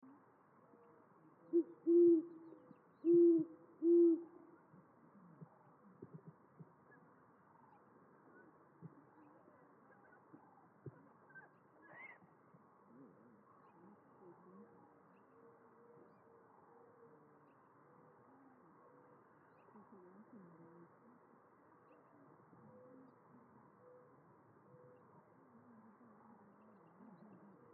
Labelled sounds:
Great Horned Owl (Bubo virginianus)
- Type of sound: call, song
- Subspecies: pallescens
- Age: adult
- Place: Whitewater Draw WA, near McNeal, Cochise Co, Arizona, United States
- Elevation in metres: 1200
- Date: 2020-03-14 18:23
- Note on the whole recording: from the top of a utility pole; the little screech after 0:11 was when a Red-tailed Hawk flew by "uncomfortably close" to the owl, the hawk not seemingly caring about the owl, but . . .; same bird as recorded earlier, the one of the pair not on the nest; a bird from another territory faintly audible off to the side